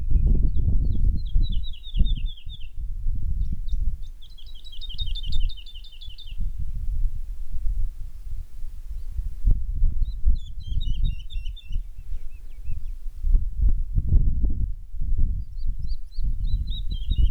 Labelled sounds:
Woodlark (Lullula arborea)
- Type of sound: song